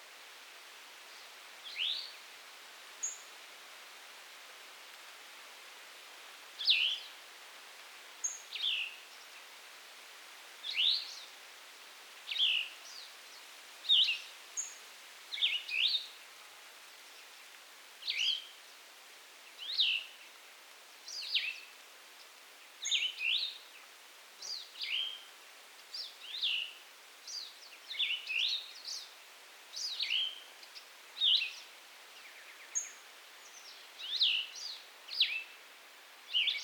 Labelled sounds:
Cassin's Vireo (Vireo cassinii)